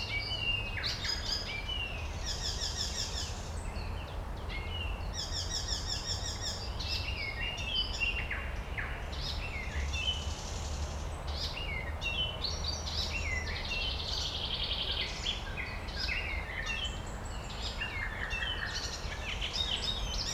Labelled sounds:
Icterine Warbler (Hippolais icterina)